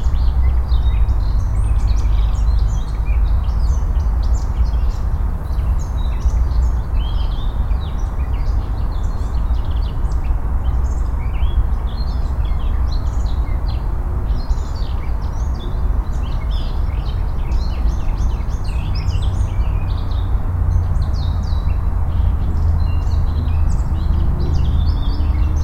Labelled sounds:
Eurasian Blackcap (Sylvia atricapilla)
- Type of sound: subsong